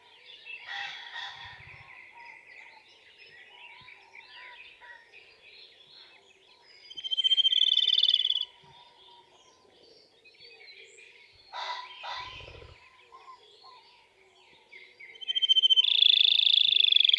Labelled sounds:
Rufous-tailed Robin (Larvivora sibilans)